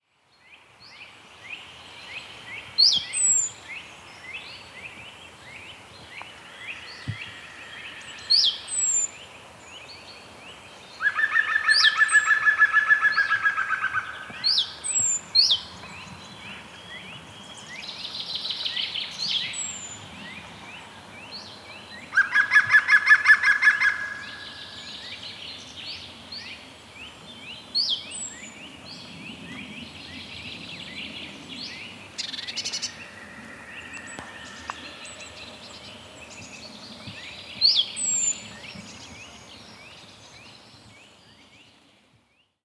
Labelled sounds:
Great Tit (Parus major)
- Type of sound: call, imitation
- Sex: male
- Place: Ludwigsburg (near Eberdingen), Stuttgart, Baden-Württemberg, Germany
- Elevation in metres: 360
- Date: 2019-03-26 11:22
- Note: Mimicry of sweeoo call in combination with a high pitched call. I guess this is no alarm, but an aggressive call, in this case probably because of my presence. Shortly after the recording, Great Tit flies up to the treetops and starts singing. Deciduous forest. High-pass filter 75 Hz 48 dB, 400 Hz 6 dB. Volume +10 dB